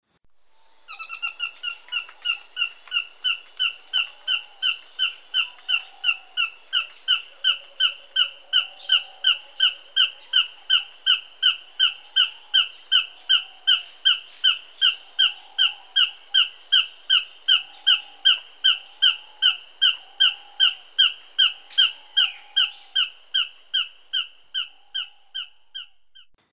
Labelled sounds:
Choco Tapaculo (Scytalopus chocoensis)
- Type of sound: song
- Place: Imbabura: N of Salto del Tigre, Ecuador
- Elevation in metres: 600